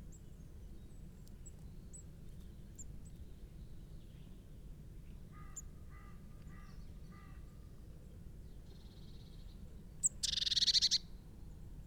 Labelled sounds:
Eurasian Blue Tit (Cyanistes caeruleus)
- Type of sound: call